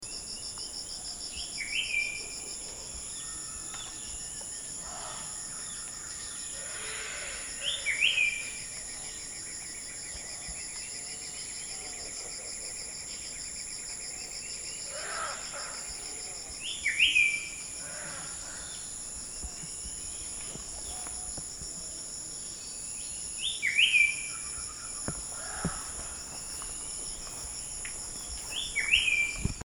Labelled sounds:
Common Iora (Aegithina tiphia)
- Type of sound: song
- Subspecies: aequanimis
- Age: adult
- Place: Kinabatangan District (near Kinabatangan), Bahagian Sandakan, Sabah, Malaysia
- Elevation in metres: 20
- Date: 2022-05-24 06:00